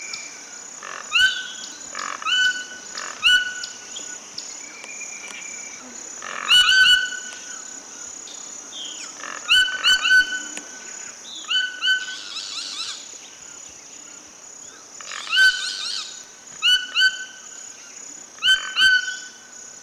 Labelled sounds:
White-throated Toucan (Ramphastos tucanus)
- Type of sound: song
- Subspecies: tucanus
- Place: Gran Sabana southern side, Bolivar, Venezuela
- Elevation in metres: 800
- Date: 2002-07-30 09:00
- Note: ID certainty 100%. (Archiv. tape 156 side A track 24 seq. A)